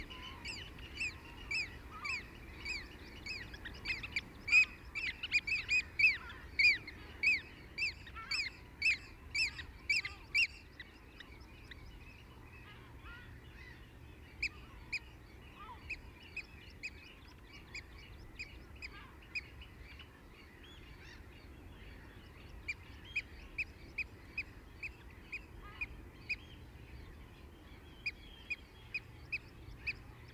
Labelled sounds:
Eurasian Oystercatcher (Haematopus ostralegus)
- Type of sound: call
- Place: Suffolk Coastal District, Suffolk, England, United Kingdom
- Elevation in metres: 0
- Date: 2005-04-29 05:12
- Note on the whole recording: Oystercatcher call soundscape ... RSPB Havergate Island ... not filtered ... parabolic